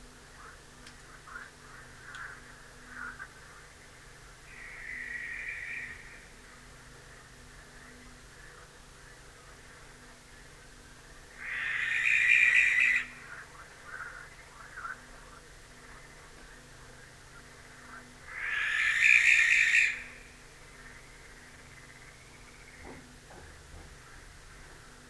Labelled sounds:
Western Barn Owl (Tyto alba)
- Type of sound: nocturnal flight call
- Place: Minnertsga, Waadhoeke, Friesland, Netherlands
- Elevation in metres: 0
- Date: 2022-06-15 01:30